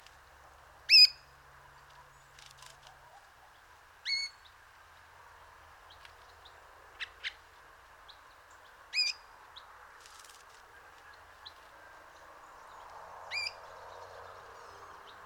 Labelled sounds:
Nutting's Flycatcher (Myiarchus nuttingi)
- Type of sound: call
- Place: MEX OAX MONTE ALBAN, Mexico
- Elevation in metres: 1800
- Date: 2021-02-02 10:00